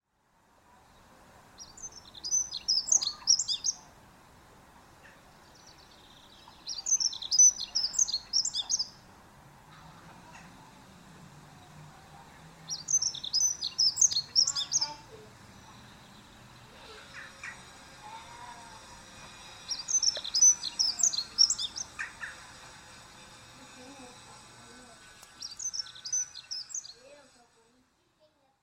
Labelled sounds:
Dunnock (Prunella modularis)
- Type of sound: song, territorial
- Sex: male
- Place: Genneper Parken, Eindhoven, Noord-Brabant, Netherlands
- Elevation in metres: 20
- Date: 0202-06-14 9:18